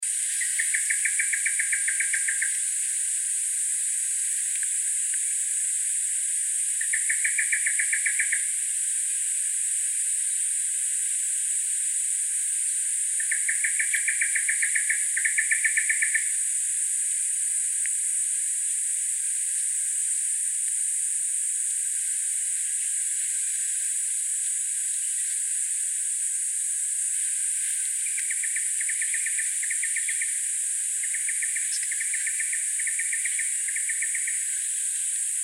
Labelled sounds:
Moustached Tinkerbird (Pogoniulus leucomystax)
- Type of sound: call
- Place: Chowo Forest patch, Nyika NP, Malawi
- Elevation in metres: 2200
- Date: 2017-11-30 10:00